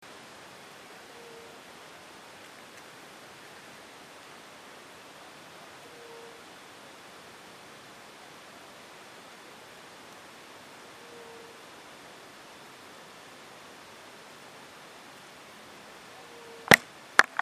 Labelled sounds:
Grey-fronted Dove (Leptotila rufaxilla)
- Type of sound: call, song
- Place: Porto Estrela, Mato Grosso, Brazil
- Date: 2017-08-07 08:30